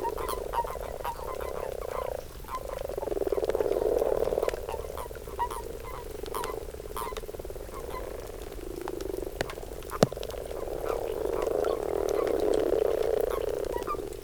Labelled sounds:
Common Frog (Rana temporaria)
- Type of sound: advertisement call